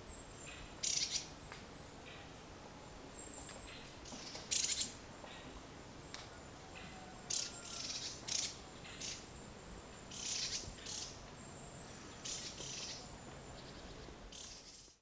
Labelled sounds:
Coal Tit (Periparus ater)
- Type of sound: call